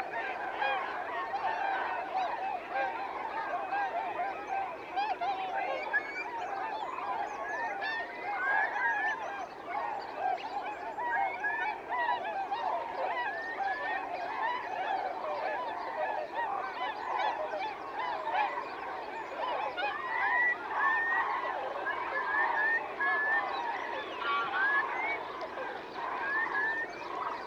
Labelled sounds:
Tundra Swan (Cygnus columbianus)
- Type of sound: flight call